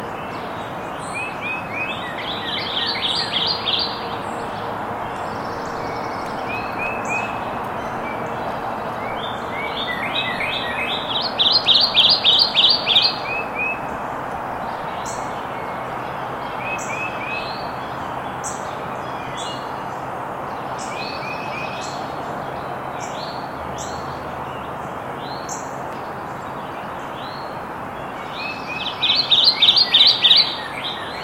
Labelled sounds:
Kentucky Warbler (Geothlypis formosa)
- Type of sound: song
- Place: Sharp's Ridge Memorial Park, Knoxville, Tennessee, United States
- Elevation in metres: 400
- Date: 2014-04-26 07:00